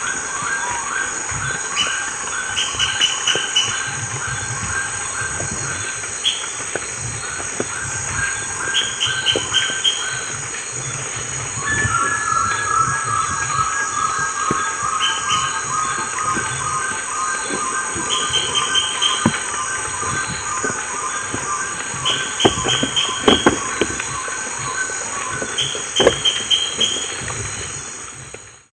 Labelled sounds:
Rufous-fronted Wood Quail (Odontophorus erythrops)
- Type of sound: song